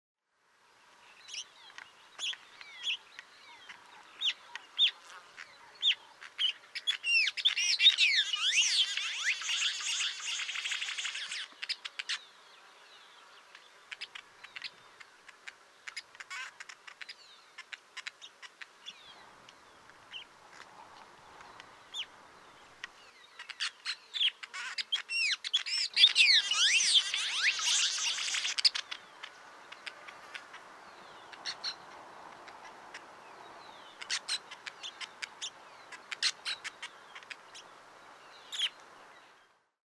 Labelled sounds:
Speke's Weaver (Ploceus spekei)
- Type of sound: song
- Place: South of Yabello, Ethiopia
- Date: 2015-12-15 11:00